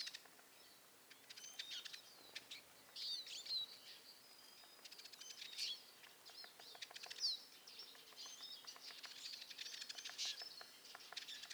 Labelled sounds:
Eurasian Siskin (Spinus spinus)